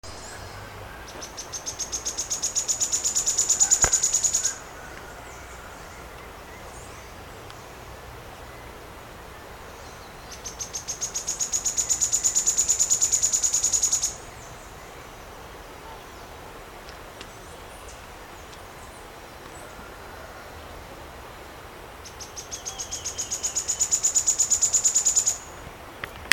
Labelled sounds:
Sharp-tailed Streamcreeper (Lochmias nematura)
- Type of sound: song
- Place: nova lima, brasil, Brazil
- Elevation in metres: 795
- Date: 2010-10-02 10:25